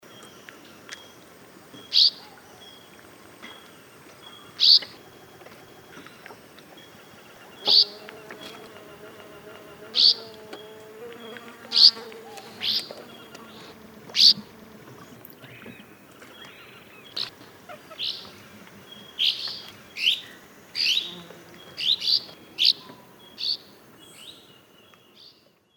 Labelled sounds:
White-winged Swallow (Tachycineta albiventer)
- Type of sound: song
- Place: Rio Javarí. Lago Santo Antonio, Peru
- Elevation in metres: 80
- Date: 2003-09-20 07:30
- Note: Recorded from boat on oxbow lake formed by the Rio Javarí. Natural calls of three birds, flying about and perching on a dead tree in the water